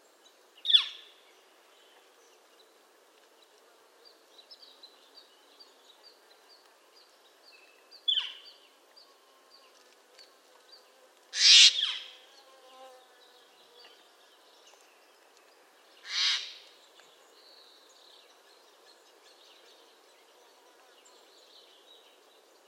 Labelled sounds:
Steller's Jay (Cyanocitta stelleri)
- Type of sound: call